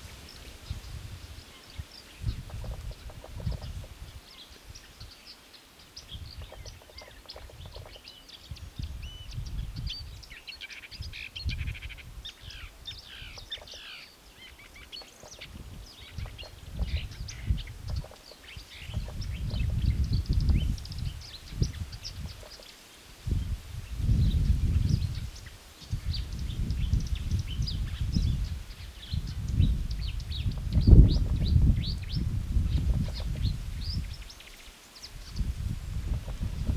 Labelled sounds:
Marsh Warbler (Acrocephalus palustris)
- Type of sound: song